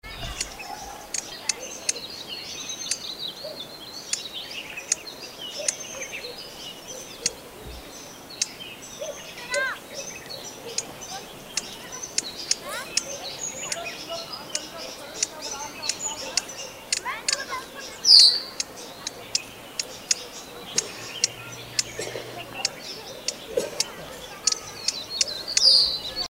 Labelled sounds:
Aberrant Bush Warbler (Horornis flavolivaceus)
- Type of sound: call
- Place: Bhimtal, Uttarakhand, India
- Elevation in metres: 1700
- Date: 2011-03-01
- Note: Moving about in a bush staying well hidden though only feet away